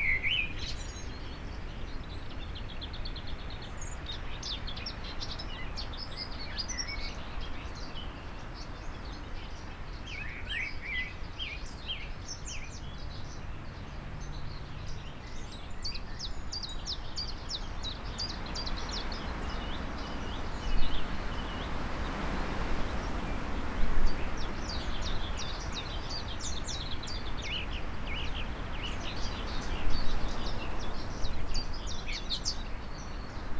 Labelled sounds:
Common Blackbird (Turdus merula)